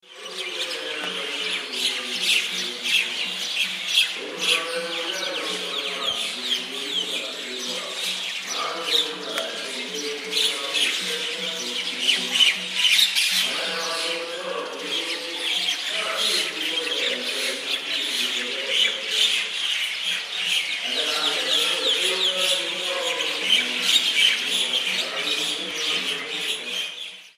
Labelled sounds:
Jungle Myna (Acridotheres fuscus)
- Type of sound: call
- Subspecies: fuscus
- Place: Hpa-An, Kayin State, Myanmar
- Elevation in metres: 10
- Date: 2018-03-23 18:30